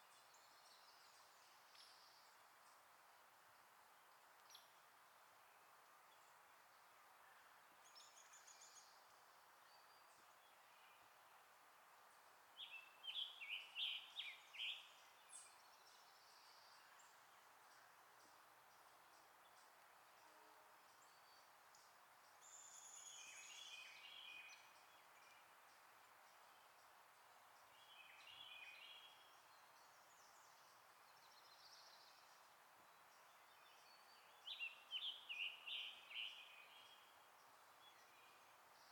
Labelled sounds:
Scarlet Tanager (Piranga olivacea)
- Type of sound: song